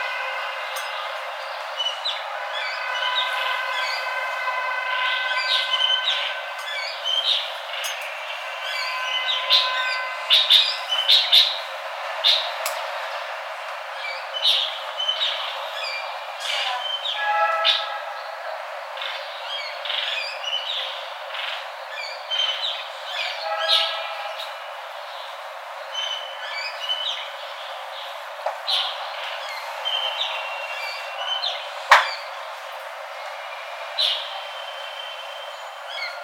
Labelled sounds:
Light-vented Bulbul (Pycnonotus sinensis)
- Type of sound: call